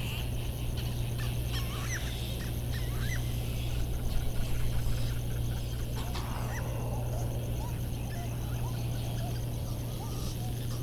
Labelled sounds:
Bonin Petrel (Pterodroma hypoleuca)